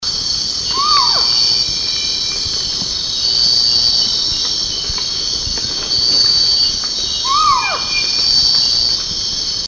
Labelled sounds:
Black-banded Owl (Strix huhula)
- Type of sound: call
- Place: Sucumbíos: 'La Selva Jungle Lodge', n bank Río Napo, Ecuador
- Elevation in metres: 230
- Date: 1992-01-24 4:50